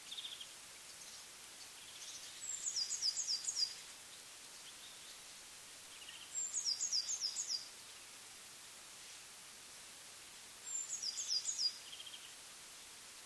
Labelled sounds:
Eurasian Blue Tit (Cyanistes caeruleus)
- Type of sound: song